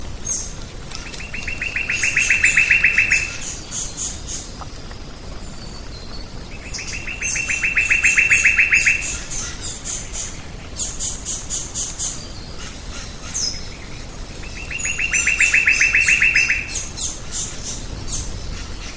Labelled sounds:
White-throated Treecreeper (Cormobates leucophaea)
- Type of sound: song
- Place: Cania Gorge NP, Australia
- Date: 2010-07-18 10:54